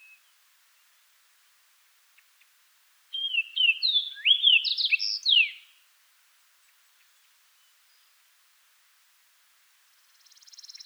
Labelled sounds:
Slate-colored Fox Sparrow (Passerella schistacea)
- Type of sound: song